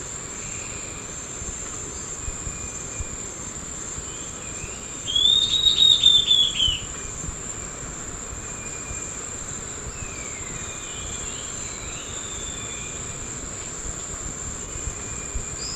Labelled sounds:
Pacific Flatbill (Rhynchocyclus pacificus)
- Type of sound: song